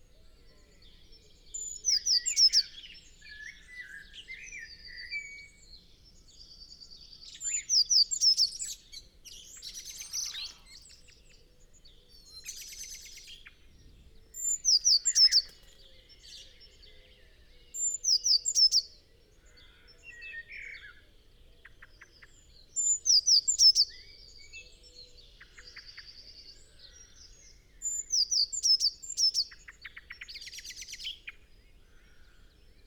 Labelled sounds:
Eurasian Blue Tit (Cyanistes caeruleus)
- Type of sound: song